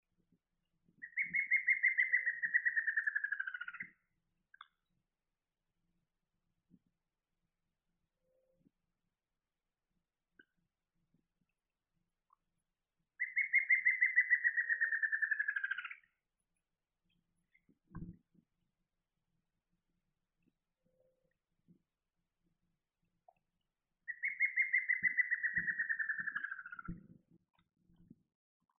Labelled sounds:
Plain Antvireo (Dysithamnus mentalis)
- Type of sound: song
- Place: Mata da Ozara, São Sebastião do Tocantins, Tocantins, Brazil
- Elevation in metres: 110
- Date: 2014-06-22 06:30